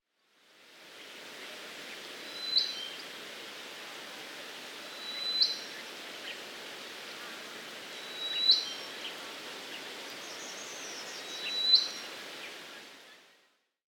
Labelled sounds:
Rufous Whistler (Pachycephala rufiventris)
- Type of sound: call
- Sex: male
- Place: Irymple, New South Wales, Australia
- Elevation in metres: 190
- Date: 2013-10-10 09:30